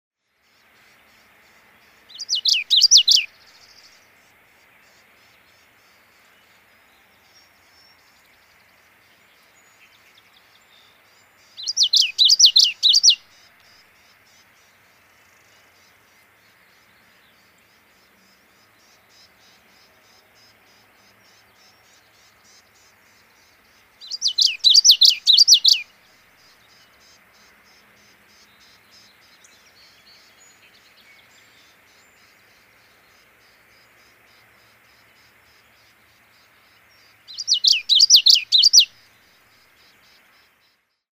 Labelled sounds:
Common Yellowthroat (Geothlypis trichas)
- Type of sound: song
- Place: Dairymart Ponds, San Diego County, California, United States
- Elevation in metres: 10
- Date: 2015-04-06 10:01
- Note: in heavy brush